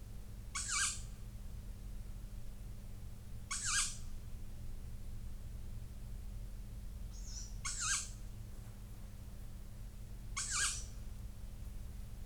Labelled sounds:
Tawny Owl (Strix aluco)
- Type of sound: call